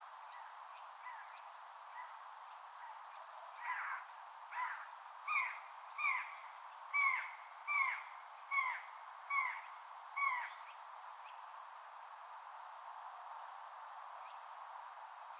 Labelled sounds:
Eurasian Jay (Garrulus glandarius)
- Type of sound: call
- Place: Stadtwald Augsburg, WEST OF LANGES GERÄUMT, Germany
- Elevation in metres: 500
- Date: 2015-08-06 05:30